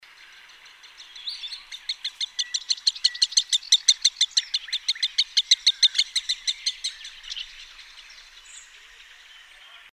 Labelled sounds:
Green Sandpiper (Tringa ochropus)
- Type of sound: flight call
- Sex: male
- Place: Gmina Białowieża (near Białowieża), hajnowski, podlaskie, Poland
- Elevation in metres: 150
- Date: 2015-05-22 20:30